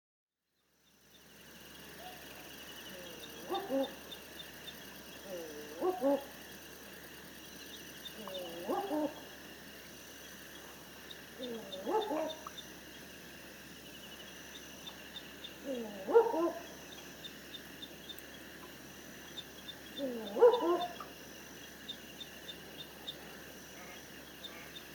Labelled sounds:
Barking Owl (Ninox connivens)
- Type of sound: song
- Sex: male
- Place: Kakadu National Park (near Kakadu), Northern Territory, Australia
- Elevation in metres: 80
- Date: 2012-09-07 05:00